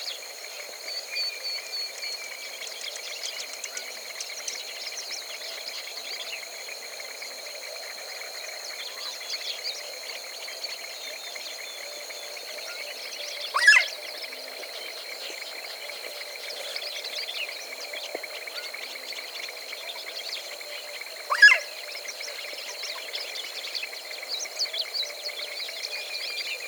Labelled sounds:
Elegant Quail (Callipepla douglasii)
- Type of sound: song